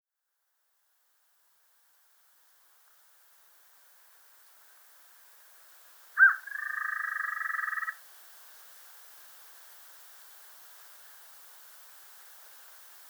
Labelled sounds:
Black-crowned Antshrike (Thamnophilus atrinucha)
- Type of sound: call
- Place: Pipeline road, Gamboa, Panama
- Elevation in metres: 50
- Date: 2023-12-18 10:19